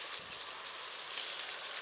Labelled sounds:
Yellow-browed Warbler (Phylloscopus inornatus)
- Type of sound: call
- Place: Audinghen, Pas-de-Calais, Hauts-de-France, France
- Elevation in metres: 60
- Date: 2020-10-03 07:30